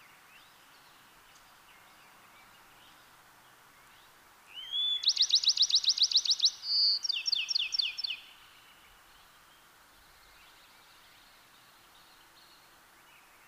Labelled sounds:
Bachman's Sparrow (Peucaea aestivalis)
- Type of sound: song